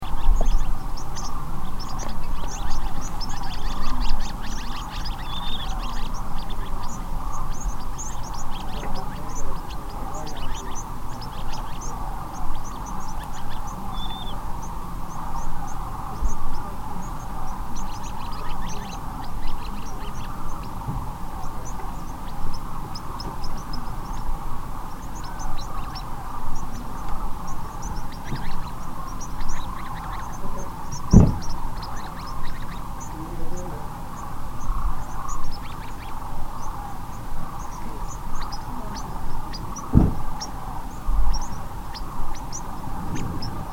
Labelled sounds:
White-crowned Sparrow (Zonotrichia leucophrys)
- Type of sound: call, song
- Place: Whitewater Draw WA, near McNeal, Cochise Co, Arizona, United States
- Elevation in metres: 1200
- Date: 2014-01-01 17:55
- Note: Partial songs and assorted chatter from a group of birds in a grassy field near parking area at dusk. Habitat is arid grassland and wetland. Noise below 100 Hz filtered and signal amplified several dB